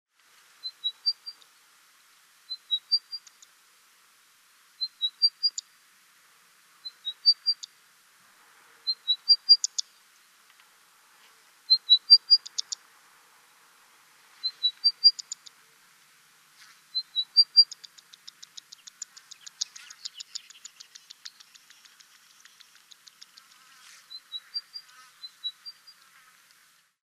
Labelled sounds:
Cloud Cisticola (Cisticola textrix)
- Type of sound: song
- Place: Bontebok National Park, Swellendam, Western Cape, South Africa
- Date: 2017-09-29 10:00